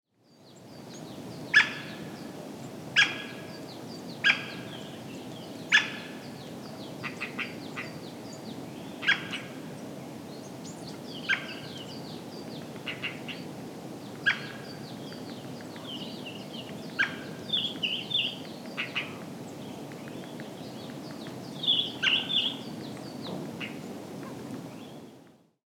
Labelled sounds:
Scaly-bellied Woodpecker (Picus squamatus)
- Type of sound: call
- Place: Langtang National Park (near Sing Gompa), Rasuwa, Bagmati Province, Nepal
- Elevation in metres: 3500
- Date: 2023-03-07 09:00